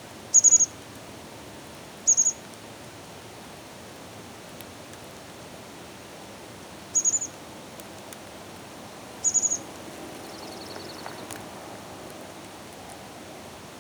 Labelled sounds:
American Bushtit (Psaltriparus minimus)
- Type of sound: song